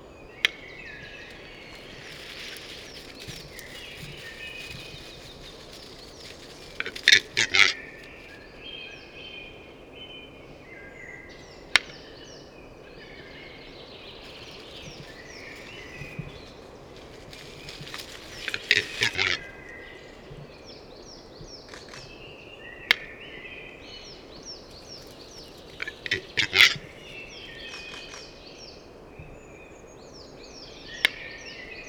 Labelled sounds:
Western Capercaillie (Tetrao urogallus)
- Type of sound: song